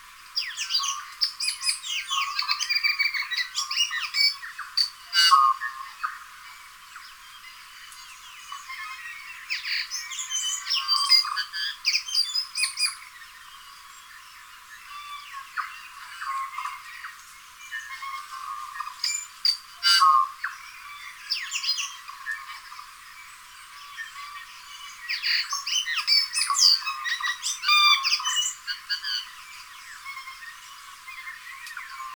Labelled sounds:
Tui (Prosthemadera novaeseelandiae)
- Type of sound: song